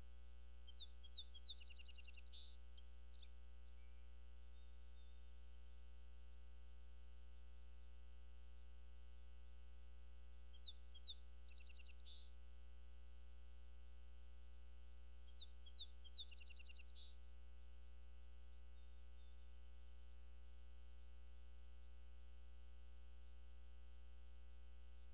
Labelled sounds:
Song Sparrow (Melospiza melodia)
- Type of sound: song